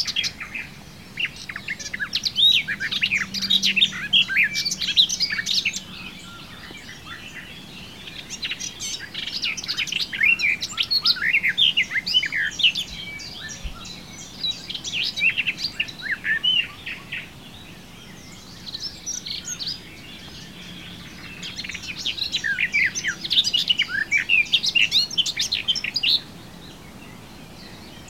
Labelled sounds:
Garden Warbler (Sylvia borin)
- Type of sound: song